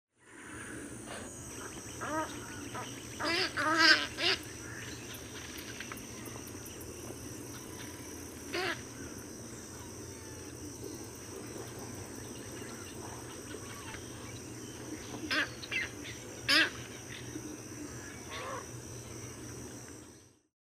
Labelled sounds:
Western Cattle Egret (Bubulcus ibis)
- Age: juvenile
- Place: Orlando Wetlands, Christmas, Orange County, Florida, United States
- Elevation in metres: 0
- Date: 2013-07-07 07:03
- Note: from full-grown juveniles in palm trees